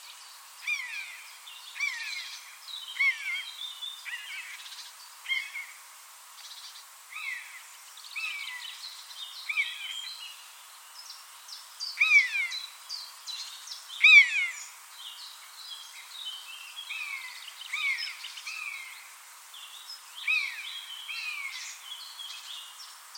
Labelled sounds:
Common Buzzard (Buteo buteo)
- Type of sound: call
- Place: Main-Kinzig-Kreis (near Maintal), Darmstadt, Hesse, Germany
- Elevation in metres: 100
- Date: 2015-07-11 10:30
- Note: High-pass-filtered and normalized